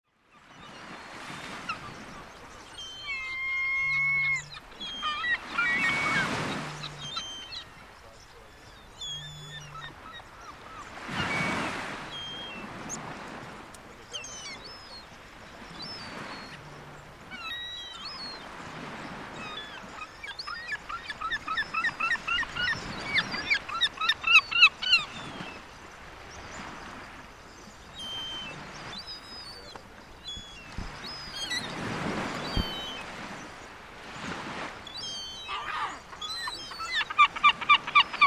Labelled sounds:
European Herring Gull (Larus argentatus)
- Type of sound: call
- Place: Nordstrand, Heligoland, Schleswig-Holstein, Germany
- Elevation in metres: 0
- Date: 2012-10-19 13:40